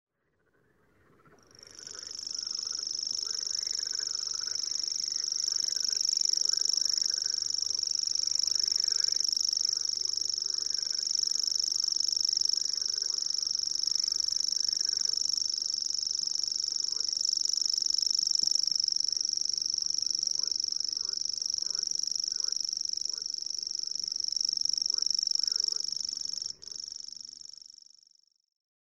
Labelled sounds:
Common Grasshopper Warbler (Locustella naevia)
- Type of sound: song
- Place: Borgfelder Wümmewiesen, Bremen, Germany
- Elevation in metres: 0
- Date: 2017-06-05 22:30
- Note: Bird singing in high weeds along a trench in moist meadow. Distance to bird probably below 2 m. Bird not seen since it was too dark already. Recording Equipment: Telinga Pro 7 Stereo Dat Mic, Sounddevices 702